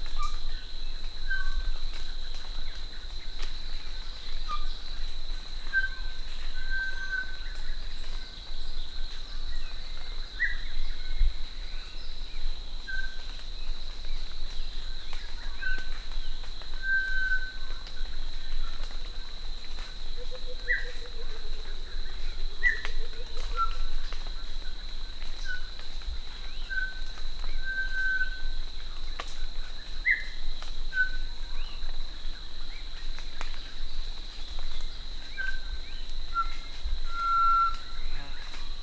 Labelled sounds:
Brown Illadopsis (Illadopsis fulvescens)
- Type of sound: song